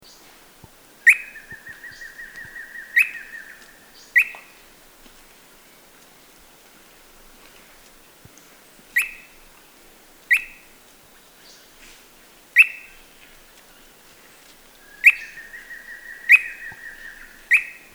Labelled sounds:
Slaty Bristlefront (Merulaxis ater)
- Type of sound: canto
- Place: PE Intervales, Ribeirao Grande, São Paulo, Brazil
- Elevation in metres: 950
- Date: 2016-05-17 12:30